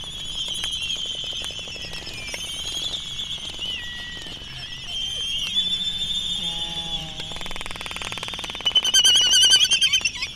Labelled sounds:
Laysan Albatross (Phoebastria immutabilis)